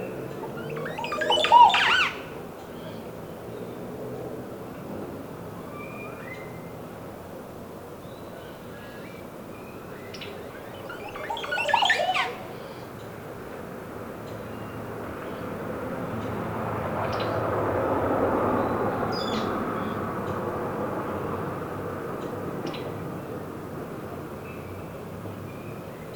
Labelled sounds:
Montezuma Oropendola (Psarocolius montezuma)
- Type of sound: song